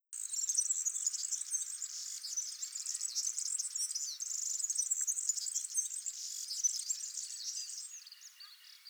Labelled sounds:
European Serin (Serinus serinus)
- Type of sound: song
- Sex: male
- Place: Kerlouan, France
- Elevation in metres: 10
- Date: 2023-04-25 13:00
- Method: in the hand